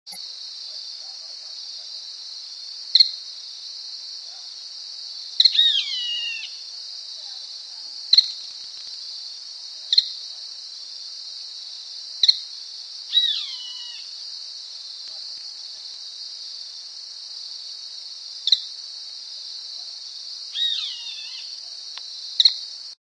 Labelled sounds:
Blackish Rail (Pardirallus nigricans)
- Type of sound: call
- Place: Belo Oriente, Minas Gerais, Brazil
- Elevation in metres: 260
- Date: 2013-07-06 11:00